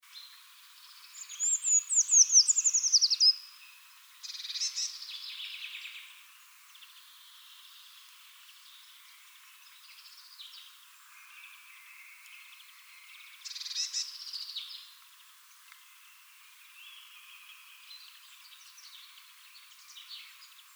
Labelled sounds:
Eurasian Treecreeper (Certhia familiaris)
- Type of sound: song
- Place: Naturpark Stromberg-Heuchelberg, Baden-Württemberg, Germany
- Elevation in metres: 380
- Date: 2014-03-03
- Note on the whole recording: Late morning